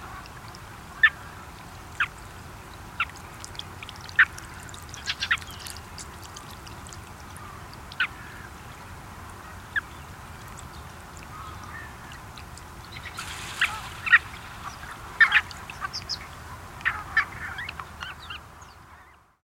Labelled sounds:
Red Knot (Calidris canutus)
- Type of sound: call